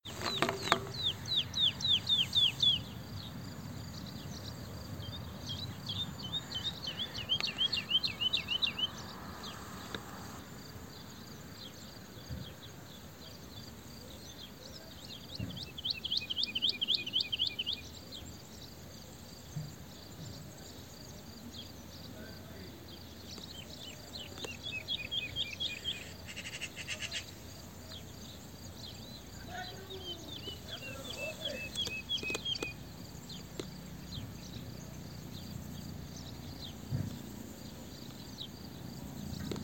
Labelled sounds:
Woodlark (Lullula arborea)
- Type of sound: song
- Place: Cuenca Alta del Manzanares (near Soto del Real), Madrid, Comunidad de Madrid, Spain
- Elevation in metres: 1100
- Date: 2020-05-22 9:52
- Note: Grabado en pastos. Grabación amplificada